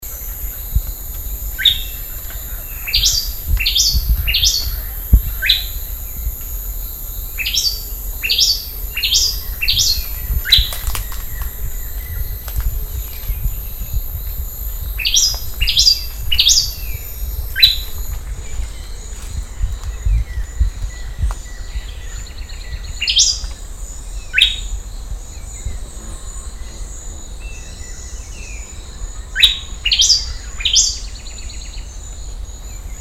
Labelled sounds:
Riverside Wren (Cantorchilus semibadius)
- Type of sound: song
- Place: Amigos de Osa, Piro, Peninsula de Osa, Puntarenas, Costa Rica
- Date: 2009-06-26